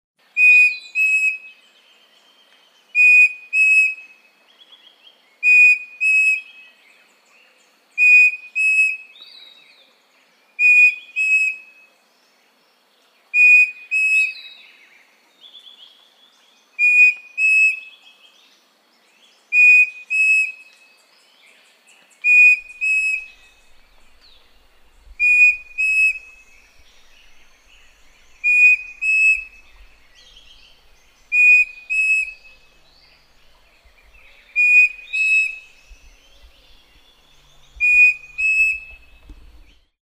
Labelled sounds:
Pavonine Cuckoo (Dromococcyx pavoninus)
- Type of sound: song
- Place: Fazenda montes claros, Sao Jose dos Campos, state of Sao Paulo, Brazil
- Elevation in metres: 700
- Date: 2014-09-14 09:30